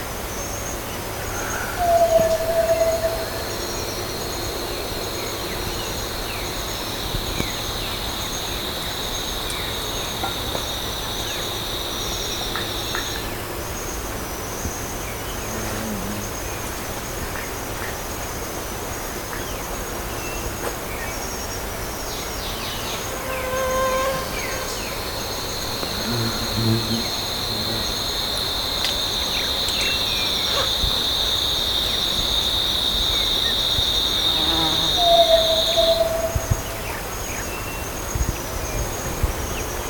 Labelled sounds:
Yellow-legged Tinamou (Crypturellus noctivagus)
- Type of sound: song
- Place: Reserva Natural Rolinha do Planalto, Brazil
- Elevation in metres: 800
- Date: 2018-11-28 18:00